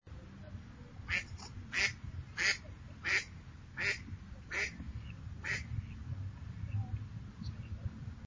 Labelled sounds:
Mallard (Anas platyrhynchos)
- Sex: female
- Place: Hannover, Niedersachsen, Germany
- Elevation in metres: 50
- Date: 2018-10-07 16:00
- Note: Same Female as XC437787 two minutes later